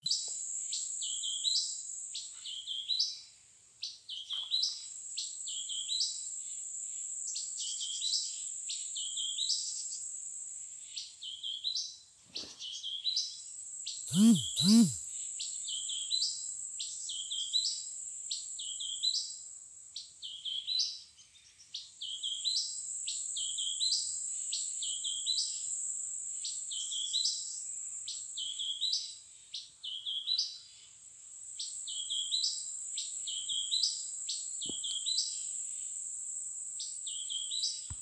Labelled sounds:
Yellow-breasted Boatbill (Machaerirhynchus flaviventer)
- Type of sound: song, double buzz of smartphone in middle of recording
- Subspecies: secundus
- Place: Black Mountain Road, Kuranda, Australia
- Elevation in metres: 340
- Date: 2019-12-28 12:06